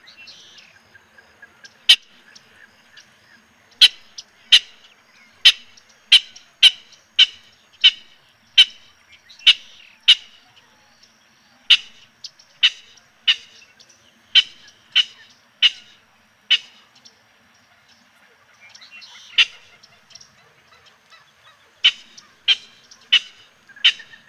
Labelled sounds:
King Rail (Rallus elegans)
- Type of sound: call